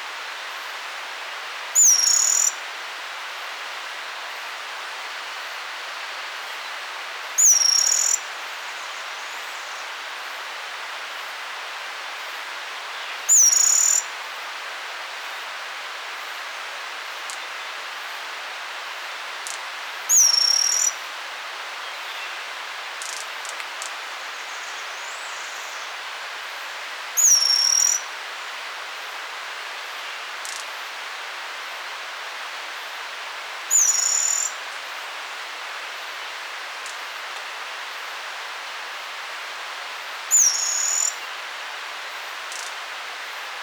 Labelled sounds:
Bronze-olive Pygmy Tyrant (Pseudotriccus pelzelni)
- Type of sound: song